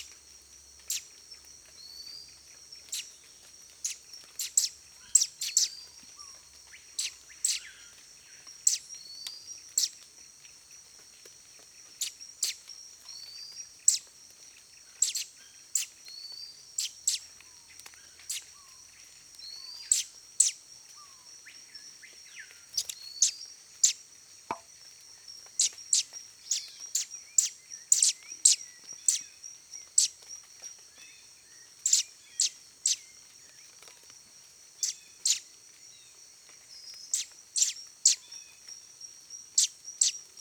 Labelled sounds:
Wedge-billed Woodcreeper (Glyphorynchus spirurus)